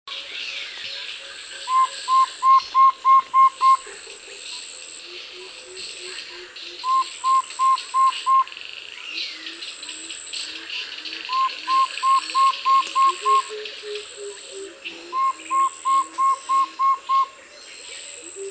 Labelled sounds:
White-spotted Flufftail (Sarothrura pulchra)
- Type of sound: song
- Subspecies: pulchra
- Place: feeder road to Sushen Forest, Ghana
- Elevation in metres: 135
- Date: 2016-01-15 09:21